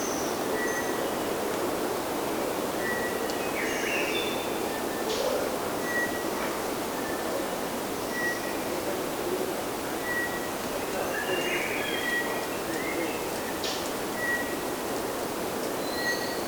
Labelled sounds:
Dark Batis (Batis crypta)
- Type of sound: call
- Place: Dibililo camp, Mafwemiro forest, Mpwapwa, Dodoma Region, Tanzania
- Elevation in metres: 1972
- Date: 2019-06-09 07:09